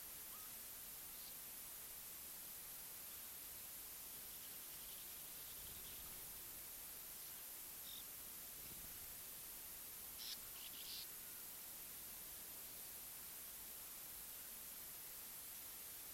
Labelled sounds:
Sand Martin (Riparia riparia)